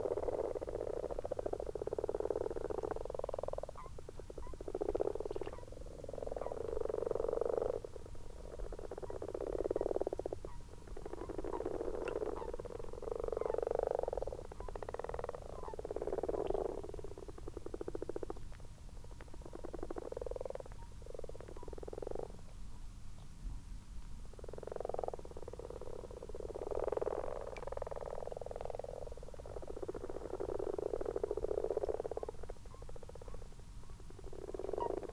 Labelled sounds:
Common Frog (Rana temporaria)
- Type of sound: advertisement call